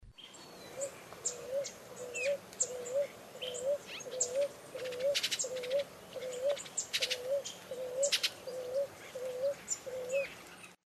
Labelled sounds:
Ruddy Ground Dove (Columbina talpacoti)
- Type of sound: song
- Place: Managua, Nicaragua
- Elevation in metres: 0
- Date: 2006-07-15 8:00
- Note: Rythmic & nasal